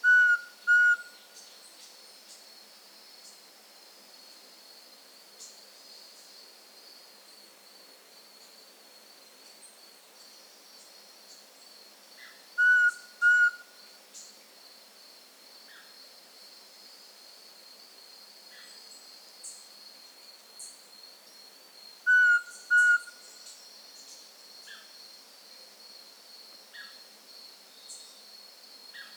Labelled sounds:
East Brazilian Pygmy Owl (Glaucidium minutissimum)
- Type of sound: song